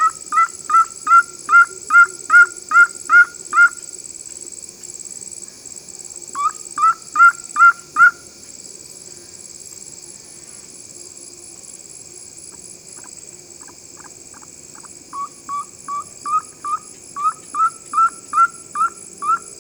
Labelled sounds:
Pale-vented Bush-hen (Amaurornis moluccana)
- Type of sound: call